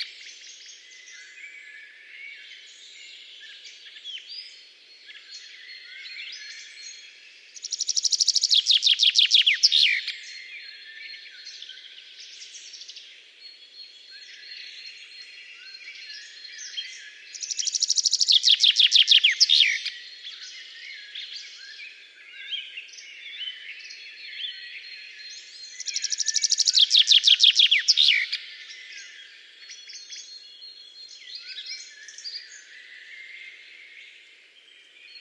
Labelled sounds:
Common Chaffinch (Fringilla coelebs)
- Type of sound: song